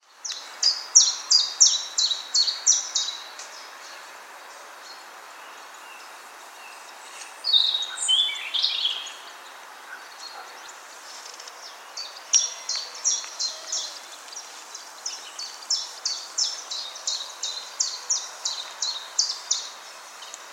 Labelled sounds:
Common Chiffchaff (Phylloscopus collybita)
- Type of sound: song
- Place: Estuário do Âncora, Caminha, Viana do Castelo, Portugal
- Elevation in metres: 0
- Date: 2024-02-04 10:03